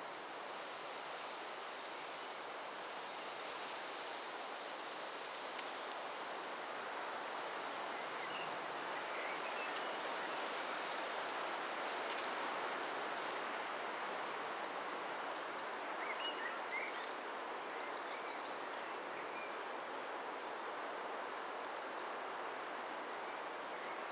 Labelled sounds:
European Robin (Erithacus rubecula)
- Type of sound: alarm call